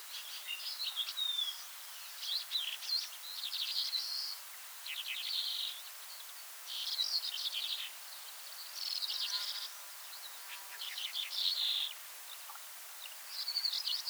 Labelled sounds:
Calandra Lark (Melanocorypha calandra)
- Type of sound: flight call, song
- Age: adult
- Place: Alt Segura (near Cieza), Murcia, Región de Murcia, Spain
- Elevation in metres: 360
- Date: 2022-03-28 15:00
- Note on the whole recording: Dry stony field, bird hovering high up in the air displaying. At 0:44 ANOTHER ? bird appears. Mystery?